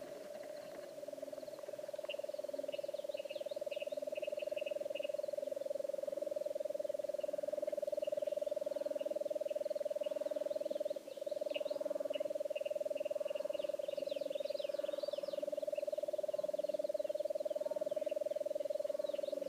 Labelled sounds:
Lesser Nighthawk (Chordeiles acutipennis)
- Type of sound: song